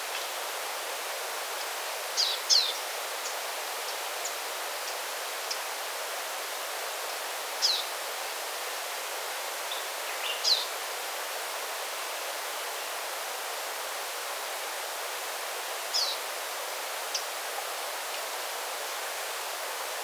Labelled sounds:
Variable Sunbird (Cinnyris venustus)
- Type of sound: call
- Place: Coagri, Quinhámel, Biombo, Guinea-Bissau
- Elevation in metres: 10
- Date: 2019-03-15 07:30